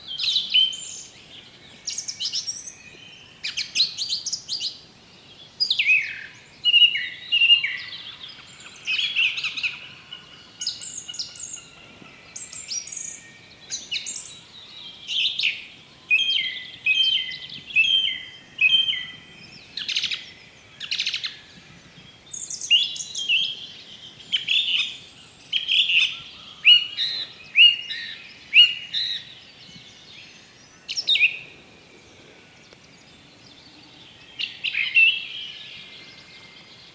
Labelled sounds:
Song Thrush (Turdus philomelos)
- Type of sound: song
- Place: Ookivi (near Suur-Randvere), Saaremaa Parish, Saare maakond, Estonia
- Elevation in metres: 10
- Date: 2020-05-03 04:42
- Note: Somewhere up in the trees early in the morning. Maybe Turdus philomelos?